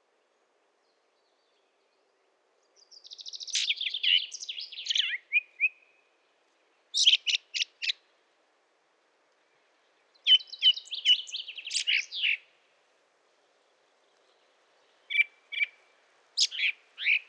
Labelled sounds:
Ring Ouzel (Turdus torquatus)
- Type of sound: song